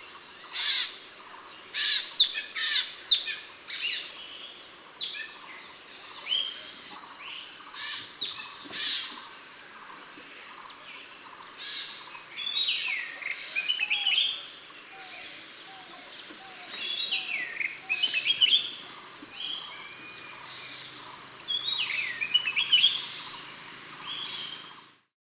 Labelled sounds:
Hair-crested Drongo (Dicrurus hottentottus)
- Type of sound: song